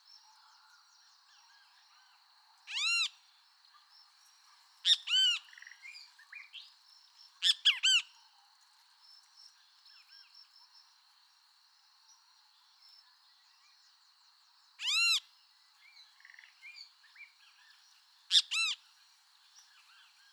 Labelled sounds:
Great Kiskadee (Pitangus sulphuratus)
- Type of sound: call, song
- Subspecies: derbianus
- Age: adult
- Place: Oaxaca, San Augustin Etla, terreno de Golf, Mexico
- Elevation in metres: 1700
- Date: 2020-06-13 20:00